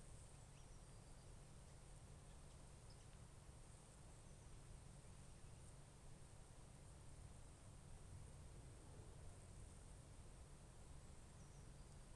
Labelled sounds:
Black Woodpecker (Dryocopus martius)
- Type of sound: drumming